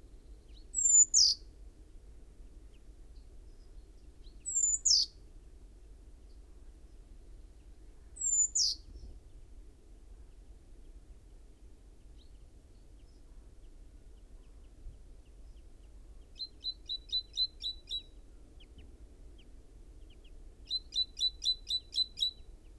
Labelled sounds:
Great Tit (Parus major)